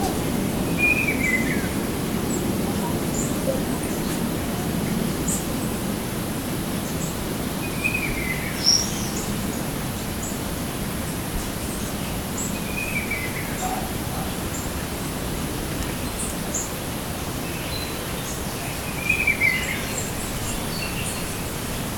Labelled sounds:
Black-billed Peppershrike (Cyclarhis nigrirostris)
- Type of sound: song
- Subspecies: nigrirostris
- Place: Parque Natural Chicaque, Cundinamarca, Colombia
- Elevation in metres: 2300
- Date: 2018-07-08 15:51